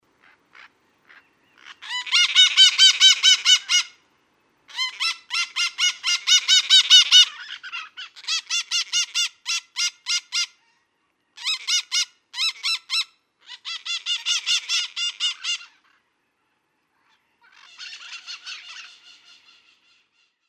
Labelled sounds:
White-eyed Parakeet (Psittacara leucophthalmus)
- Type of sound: call
- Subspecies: leucophthalmus
- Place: Conceicao de Ibitipoca, MG, Brazil
- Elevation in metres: 1200
- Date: 2001-03-13 17:21
- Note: Ibitipoca State Park. Small flock in patch of low forest